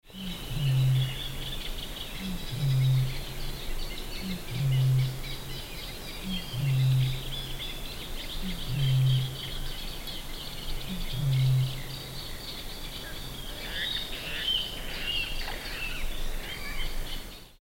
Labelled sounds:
Eurasian Bittern (Botaurus stellaris)
- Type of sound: song
- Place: Eksjö, Jönköping County, Sweden
- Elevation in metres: 100
- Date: 2014-06-02 23:30